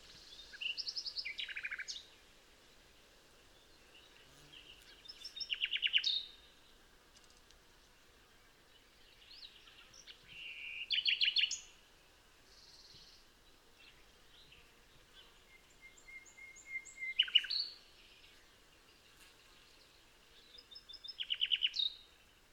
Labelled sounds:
Common Nightingale (Luscinia megarhynchos)
- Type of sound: song